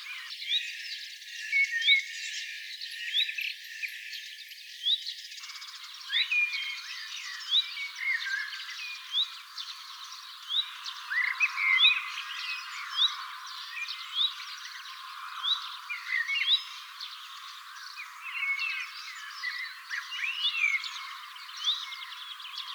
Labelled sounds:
Common Chaffinch (Fringilla coelebs)
- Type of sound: call